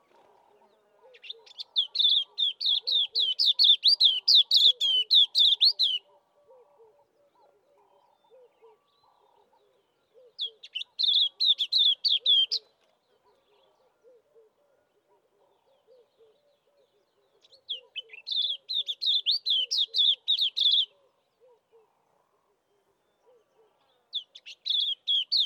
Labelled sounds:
Cape White-eye (Zosterops virens)
- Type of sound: song
- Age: adult
- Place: Makana Local Municipality (near Kings Heights), Western District, Eastern Cape, South Africa
- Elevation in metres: 240
- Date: 2021-10-10 08:00
- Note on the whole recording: Bird heard singing from the top of a tree near a flowering Schotia afra tree where it would be going to drink nectar. Recorded in the early morning in springtime